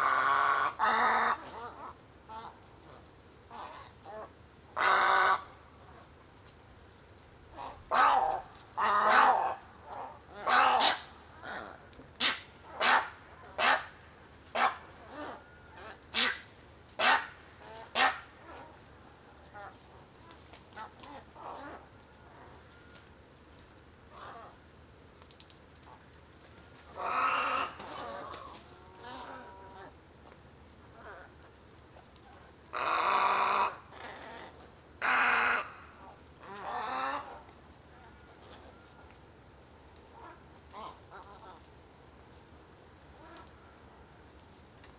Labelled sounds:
Little Egret (Egretta garzetta)
- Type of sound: call